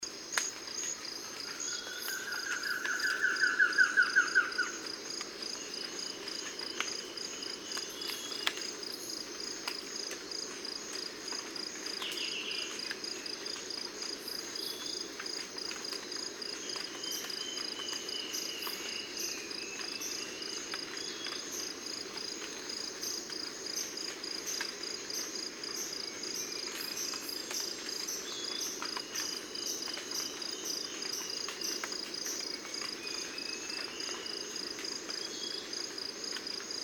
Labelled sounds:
Buff-throated Woodcreeper (Xiphorhynchus guttatus)
- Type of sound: call, song
- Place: São Gabriel da Cachoeira, Amazonas, Brazil
- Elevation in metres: 70
- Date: 2004-08-09 06:15
- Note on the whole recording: Right bank of rio Negro - terra firme forest - at first singing some distance away, then flew closer and called and finally sang nearby